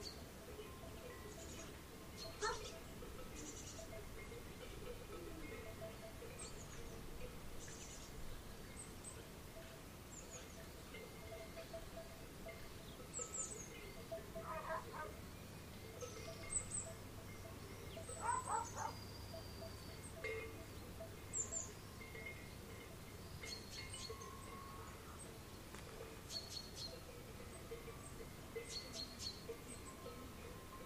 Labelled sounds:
Eurasian Blue Tit (Cyanistes caeruleus)